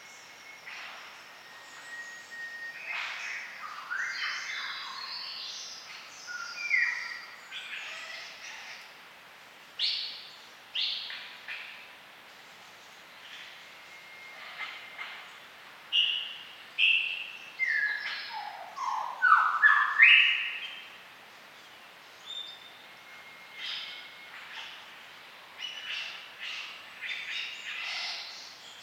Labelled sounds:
Albert's Lyrebird (Menura alberti)
- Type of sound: song